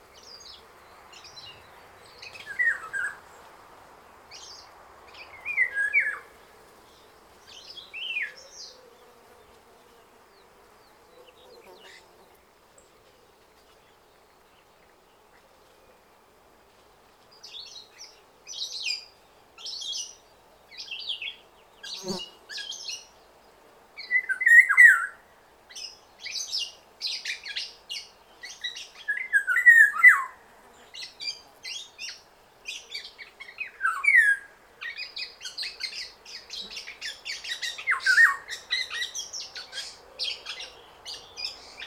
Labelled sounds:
Eurasian Golden Oriole (Oriolus oriolus)